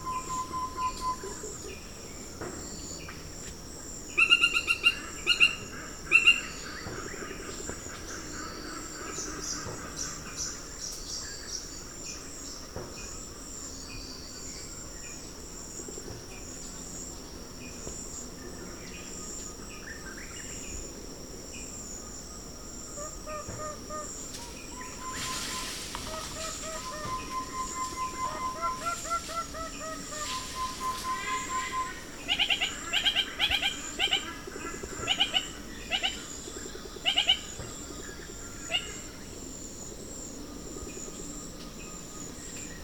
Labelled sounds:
White-spotted Flufftail (Sarothrura pulchra)